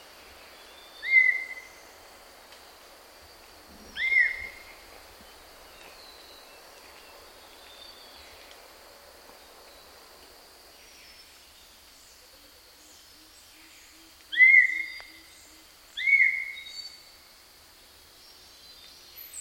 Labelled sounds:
Piping Crow (Corvus typicus)
- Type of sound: call